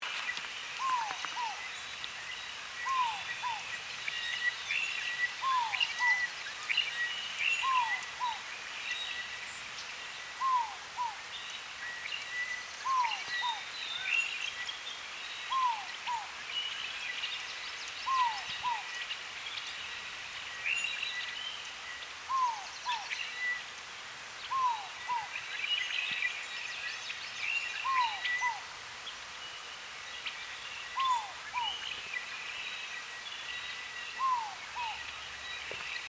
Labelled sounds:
Inca Dove (Columbina inca)
- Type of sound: song
- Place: Palo Verde Ecological Reserve, Riverside County, California, United States
- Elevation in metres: 90
- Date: 2020-04-05 08:30
- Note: About 25m away in mesquite bosque